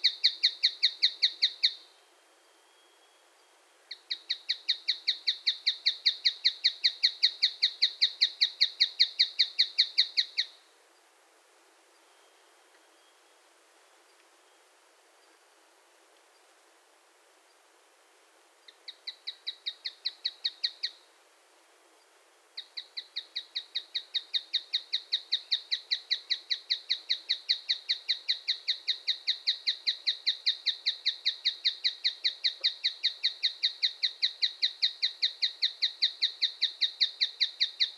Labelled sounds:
Mouse-colored Tapaculo (Scytalopus speluncae)
- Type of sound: song